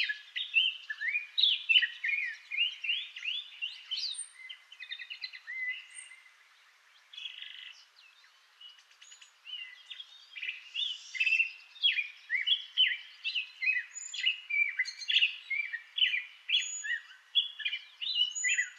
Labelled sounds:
Black-headed Grosbeak (Pheucticus melanocephalus)